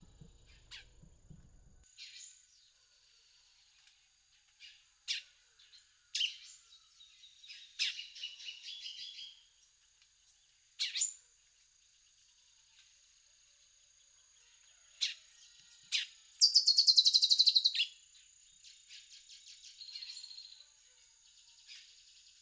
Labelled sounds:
White-throated Towhee (Melozone albicollis)
- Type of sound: song
- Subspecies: albicollis
- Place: SAn Agustin Etla, Lombriabono, Mexico
- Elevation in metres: 1700
- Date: 2020-08-29 06:30